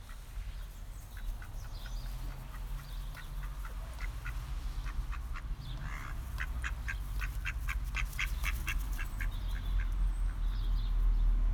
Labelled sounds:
Mallard (Anas platyrhynchos)
- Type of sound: call
- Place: Great Britain (near Hope), Derbyshire, England, United Kingdom
- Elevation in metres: 170
- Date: 2020-05-18 16:30